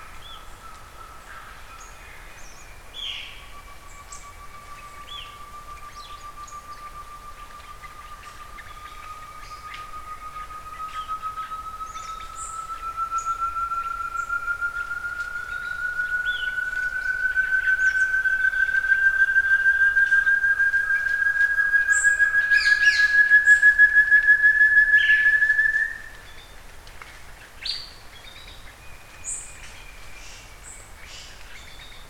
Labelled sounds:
Cryptic Antthrush (Chamaeza meruloides)
- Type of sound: song